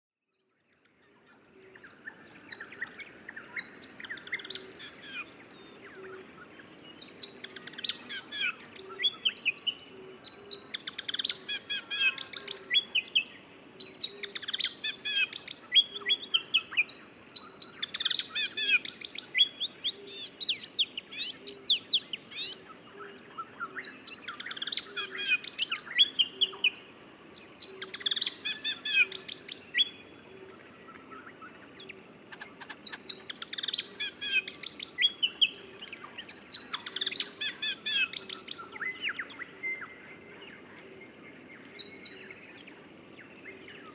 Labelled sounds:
Striated Fieldwren (Calamanthus fuliginosus)
- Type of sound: song
- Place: Lune River, Huon Valley Council, Tasmania, Australia
- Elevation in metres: 50
- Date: 2020-11-19 07:30